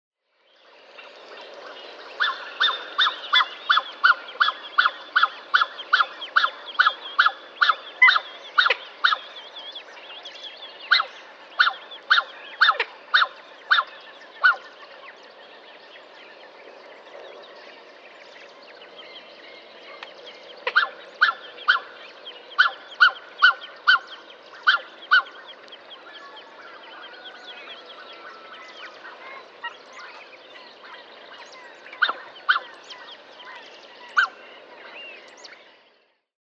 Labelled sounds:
Black-necked Swan (Cygnus melancoryphus)